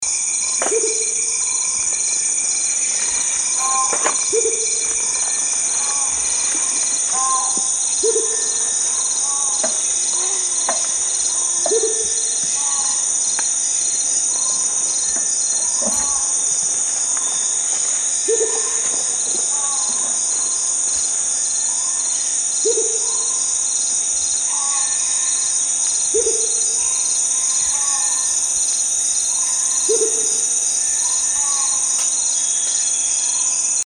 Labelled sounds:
Rufous Motmot (Baryphthengus martii)
- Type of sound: song
- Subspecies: martii
- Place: Rio Chandless - Parque Estadual Chandless, Manoel Urbano - Acre, Brazil
- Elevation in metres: 180
- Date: 2019-05-07 07:30